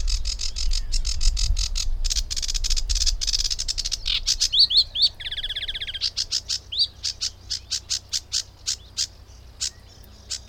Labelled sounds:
Sedge Warbler (Acrocephalus schoenobaenus)
- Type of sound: song